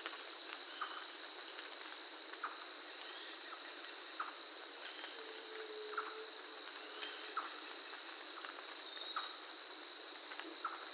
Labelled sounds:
Grey-collared Becard (Pachyramphus major)
- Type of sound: song